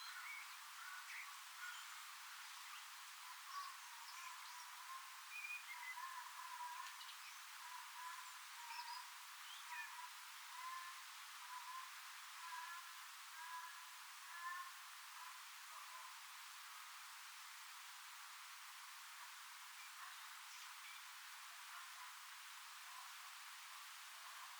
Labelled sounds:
Common Blackbird (Turdus merula)
- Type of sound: song